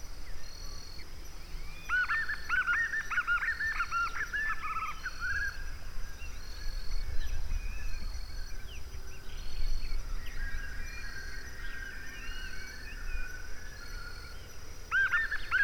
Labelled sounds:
White-eared Puffbird (Nystalus chacuru)
- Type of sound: song